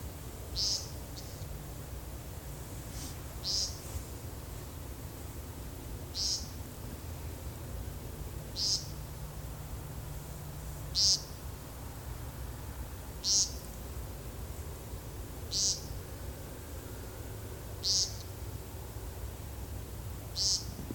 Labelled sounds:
American Woodcock (Scolopax minor)
- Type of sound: call